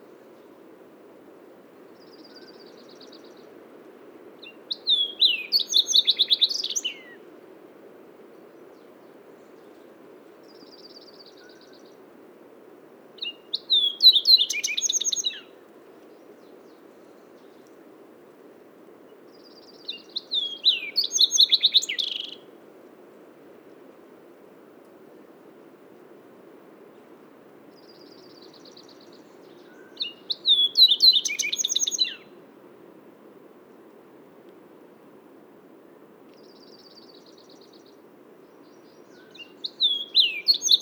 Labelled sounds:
Thick-billed Fox Sparrow (Passerella megarhyncha)
- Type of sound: song